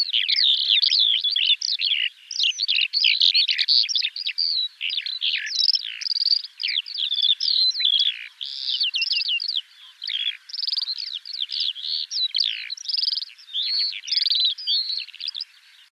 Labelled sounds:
Eurasian Skylark (Alauda arvensis)
- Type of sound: song